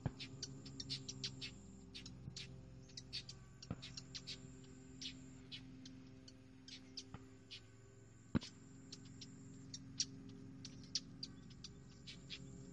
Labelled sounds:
Black-headed Weaver (Ploceus melanocephalus)